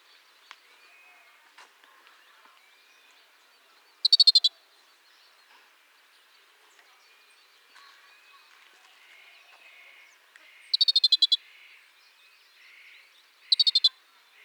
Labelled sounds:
Grey-capped Greenfinch (Chloris sinica)
- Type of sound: call